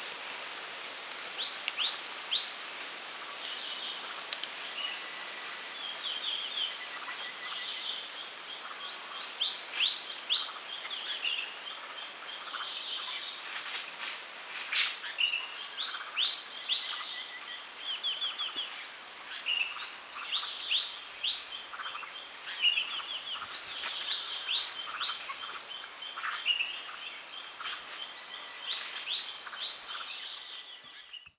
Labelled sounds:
Grey-chinned Minivet (Pericrocotus solaris)
- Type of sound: song